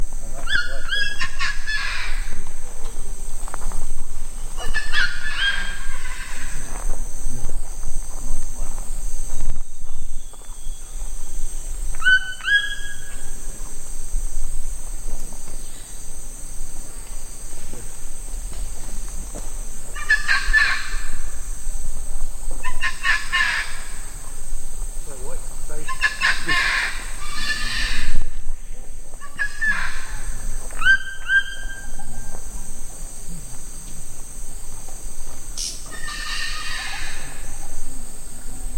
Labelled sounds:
Red-throated Caracara (Ibycter americanus)
- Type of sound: song
- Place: Iwokrama Road, 15km SW Iwokrama International Center, Guyana
- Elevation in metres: 100
- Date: 2010-03-13 17:00